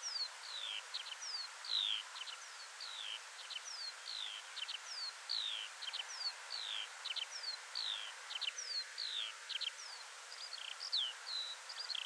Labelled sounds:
Eurasian Skylark (Alauda arvensis)
- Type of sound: song